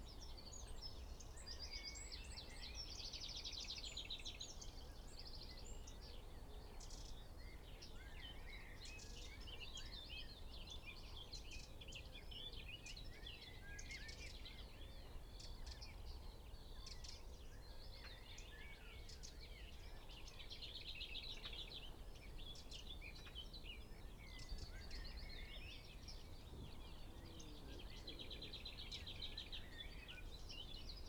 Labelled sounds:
Willow Warbler (Phylloscopus trochilus)
- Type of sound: song